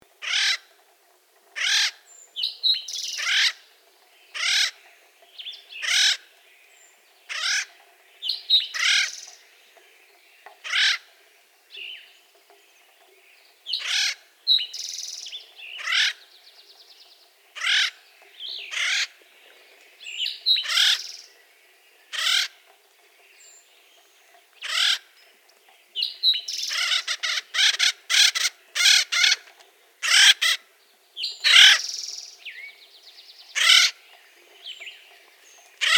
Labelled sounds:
Acorn Woodpecker (Melanerpes formicivorus)
- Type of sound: call
- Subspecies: formicivorus
- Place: Reef Campground, Carr Canyon, Cochise Co., Arizona, United States
- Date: 2009-05-21 06:00